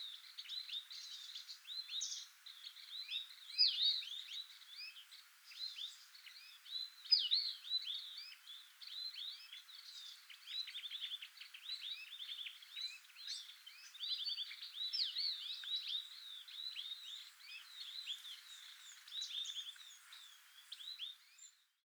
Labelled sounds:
Long-tailed Minivet (Pericrocotus ethologus)
- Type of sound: song